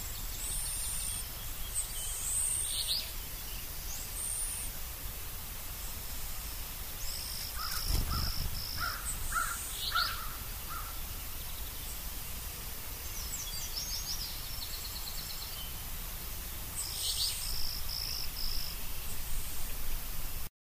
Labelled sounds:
Alder Flycatcher (Empidonax alnorum)
- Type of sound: song